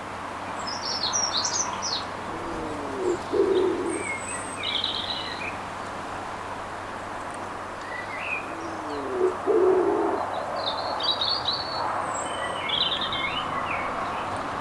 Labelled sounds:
Common Wood Pigeon (Columba palumbus)
- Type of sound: call